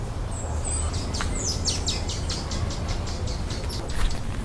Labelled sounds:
Swallow-tailed Hummingbird (Eupetomena macroura)
- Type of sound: flight call, song
- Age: adult
- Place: Sede campestre da ADUFG, Hidrolândia, Goiás, Brazil
- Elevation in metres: 750
- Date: 2023-06-30 10:25
- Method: in the hand